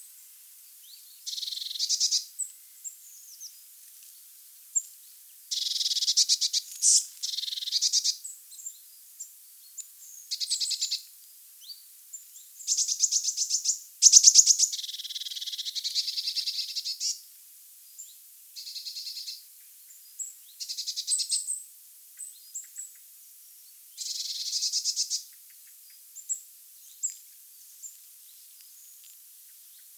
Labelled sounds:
Eurasian Blue Tit (Cyanistes caeruleus)